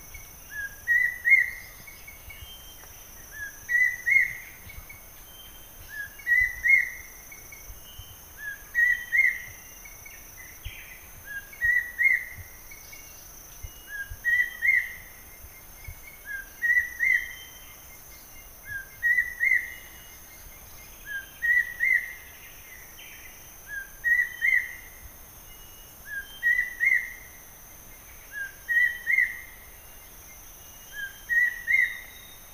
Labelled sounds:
Dusky Long-tailed Cuckoo (Cercococcyx mechowi)
- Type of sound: song
- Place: Ziama Forest, Guinea
- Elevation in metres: 650
- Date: 2022-10-12 09:00